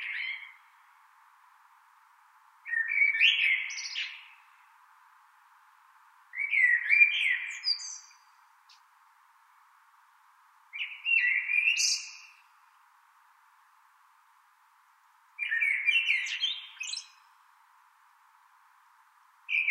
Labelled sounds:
Common Blackbird (Turdus merula)
- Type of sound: song